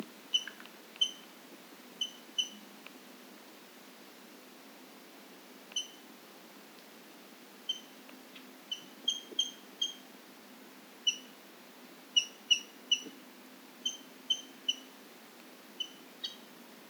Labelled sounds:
Water Rail (Rallus aquaticus)
- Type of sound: call
- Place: Saxony (near Rietschen), Dresden, Sachsen, Germany
- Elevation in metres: 150
- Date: 2017-08-02 11:30